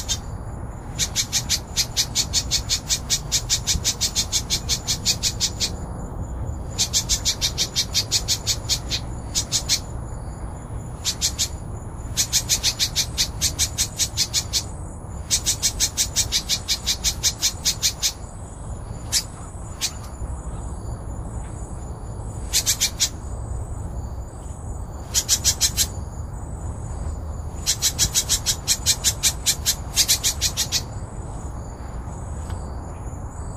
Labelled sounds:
Little Spiderhunter (Arachnothera longirostra)
- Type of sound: call